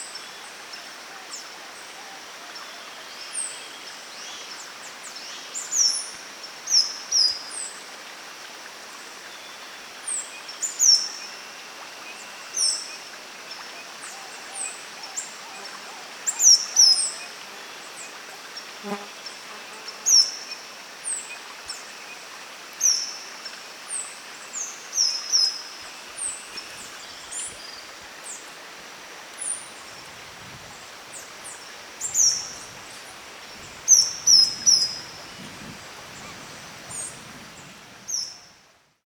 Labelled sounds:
Blue-backed Tanager (Cyanicterus cyanicterus)
- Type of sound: call